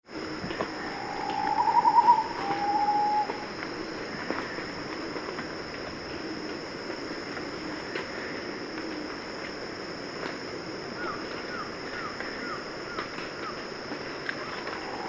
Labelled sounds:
Papuan Pitta (Erythropitta macklotii)
- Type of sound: Song
- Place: Salawati Island, Papua Barat, Indonesia
- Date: 2009-07-25